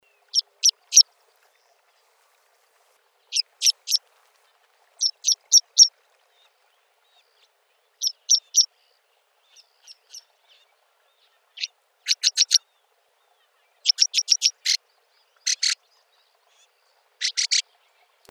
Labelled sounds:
Drakensberg Prinia (Prinia hypoxantha)
- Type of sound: song
- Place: Pixley Ka Seme Local Municipality (near Wakkerstroom), Eastvaal District Council, Mpumalanga, South Africa
- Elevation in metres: 1700
- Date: 2011-12-27 05:30